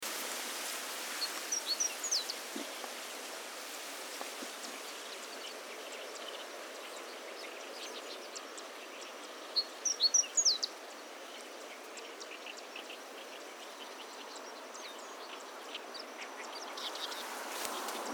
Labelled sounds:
Japanese Reed Bunting (Emberiza yessoensis)
- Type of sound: song
- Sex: male
- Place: Tonegawa, Chiba Prefecture, Japan
- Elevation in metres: 0
- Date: 2013-06-29 08:50
- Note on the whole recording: Singing atop reeds growing in shallow water. Different individual to that on XC150159, XC150160